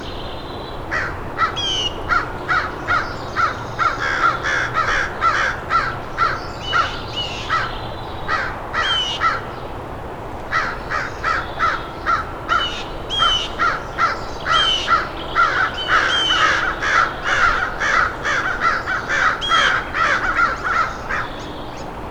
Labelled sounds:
American Crow (Corvus brachyrhynchos)
- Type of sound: call
- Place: Arvada, Jefferson County, Colorado, United States
- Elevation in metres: 1700
- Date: 2015-05-16 04:30
- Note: Male Great Horned Owl on branch of Cottonwood tree was being mobbed by American Crows and a blue jay